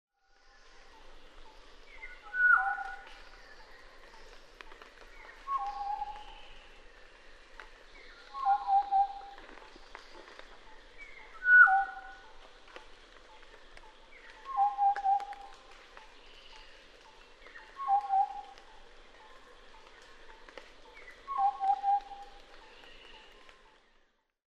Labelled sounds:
Black-headed Oriole (Oriolus larvatus)